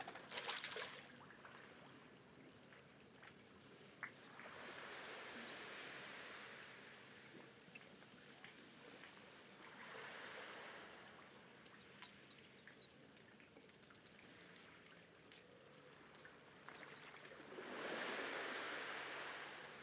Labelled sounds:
Black Guillemot (Cepphus grylle)